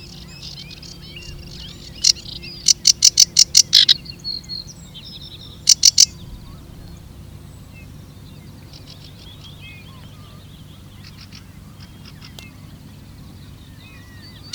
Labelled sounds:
Sedge Warbler (Acrocephalus schoenobaenus)